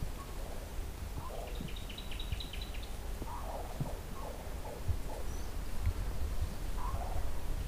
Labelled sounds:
Red-capped Coua (Coua ruficeps)
- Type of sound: call
- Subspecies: ruficeps
- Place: Ankarafantsika Nature Reserve, plateau, Madagascar
- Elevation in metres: 150
- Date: 2023-08-14 10:00